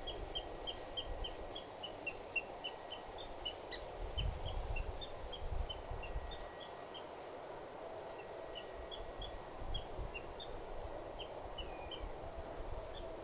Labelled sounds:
Water Rail (Rallus aquaticus)
- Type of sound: call